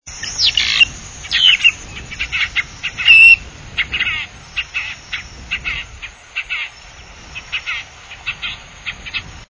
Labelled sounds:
Yellow-rumped Marshbird (Pseudoleistes guirahuro)
- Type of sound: begging call, call
- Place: Estero Y-pytá, Itapúa Department, Paraguay
- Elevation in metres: 280
- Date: 2001-11-23 08:30